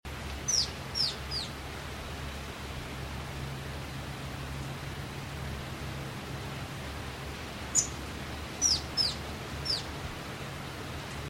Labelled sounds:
Black-tailed Myiobius (Myiobius atricaudus)
- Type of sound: song
- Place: Ecoparque Riacho do Meio, Barbalho, Ceará, Brazil
- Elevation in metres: 760
- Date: 2005-10-15 11:00